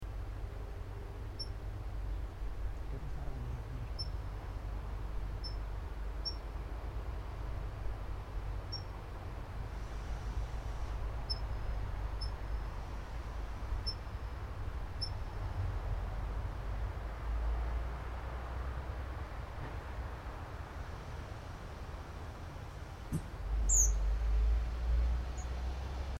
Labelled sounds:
Olive-backed Pipit (Anthus hodgsoni)
- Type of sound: call
- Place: Fuerteventura (near Costa Calma), Las Palmas, Canarias, Spain
- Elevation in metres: 10
- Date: 2019-11-26 11:00